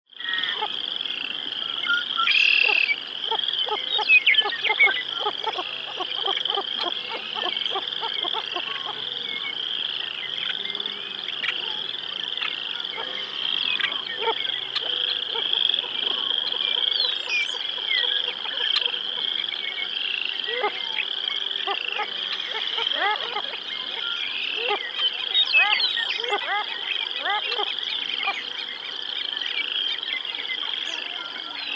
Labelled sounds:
Wilson's Phalarope (Phalaropus tricolor)
- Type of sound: call, flight call
- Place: Bowdoin National Wildlife Refuge, Phillips Co., Montana, United States
- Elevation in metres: 700
- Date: 2015-06-03 22:29